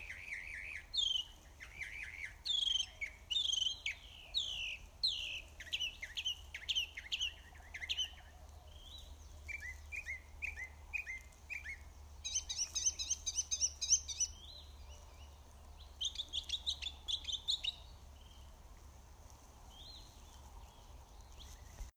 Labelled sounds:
Northern Mockingbird (Mimus polyglottos)
- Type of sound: song
- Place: Font Hill Beach Park, St. Elizabeth Parish, Jamaica
- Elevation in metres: 10
- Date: 2017-02-22 08:30